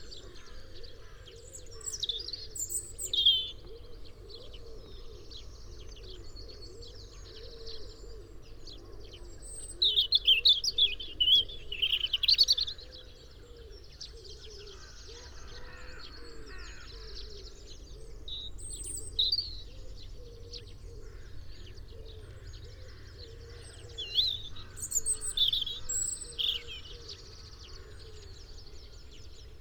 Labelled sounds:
European Robin (Erithacus rubecula)
- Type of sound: song
- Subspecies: melophilus
- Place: Ryedale District (near West Lutton), North Yorkshire, England, United Kingdom
- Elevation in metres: 110
- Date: 2021-03-21 07:50